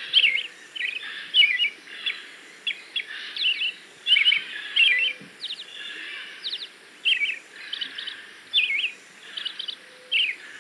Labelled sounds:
Black-billed Thrush (Turdus ignobilis)
- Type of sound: song